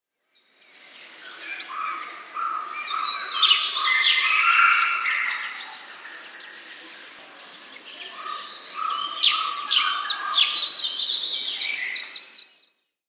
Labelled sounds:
Jungle Owlet (Glaucidium radiatum)
- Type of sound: song
- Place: Bardia National Park, Bheri, Mid-Western Region, Nepal
- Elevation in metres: 180
- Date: 2013-04-07 07:30